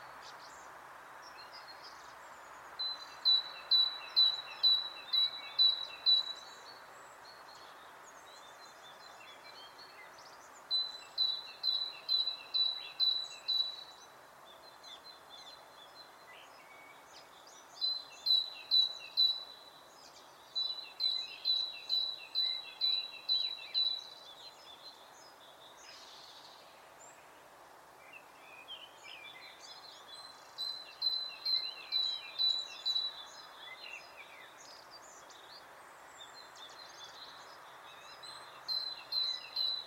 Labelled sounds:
Great Tit (Parus major)